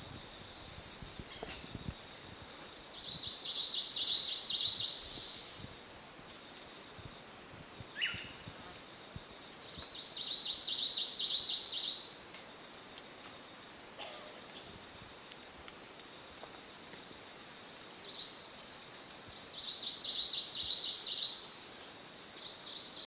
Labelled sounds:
Rufous-crowned Greenlet (Hylophilus poicilotis)
- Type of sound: song